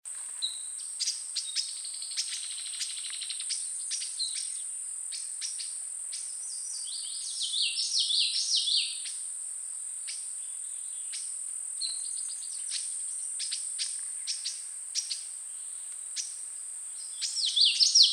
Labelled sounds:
Abert's Towhee (Melozone aberti)
- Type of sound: call, duet
- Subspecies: aberti
- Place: Las Cienegas National Conservation Area (Empire Gulch), Pima County, Arizona, United States
- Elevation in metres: 1400
- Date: 2011-08-19 09:56
- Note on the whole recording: best interaction duet is at end, hard rattle at start but better hard rattles on other cuts from here; [previously used subspecies 'vorhiesi' used by Phillips et al. not used by IOC now]